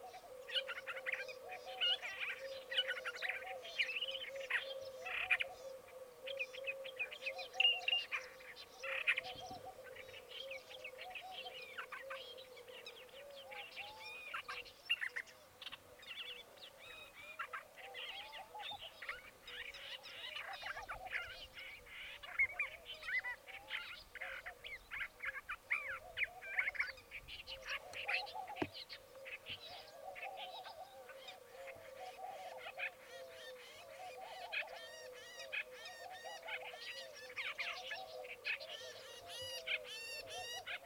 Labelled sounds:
Basra Reed Warbler (Acrocephalus griseldis)
- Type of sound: song